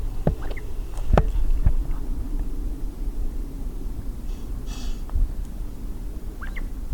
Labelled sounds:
Lichtenstein's Sandgrouse (Pterocles lichtensteinii)
- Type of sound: call, flight call
- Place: Tata, Souss Massa, Morocco
- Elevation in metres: 500
- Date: 2018-03-29 21:30
- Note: Pair coming to drink at late dusk (seen already during daylight befora some 300 m away)